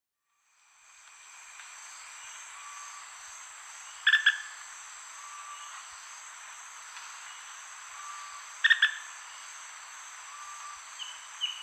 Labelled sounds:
Flammulated Bamboo Tyrant (Hemitriccus flammulatus)
- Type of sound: song
- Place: Amazon Manu Lodge, Madre de Dios, Peru
- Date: 2009-07-23 09:00
- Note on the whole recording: ID certainty 100%. (Archiv. tape 543 side A track 156 seq. A)